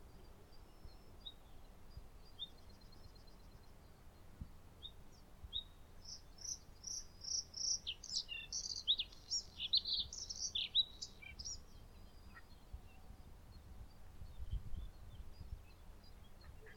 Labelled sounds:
Bluethroat (Luscinia svecica)
- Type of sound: song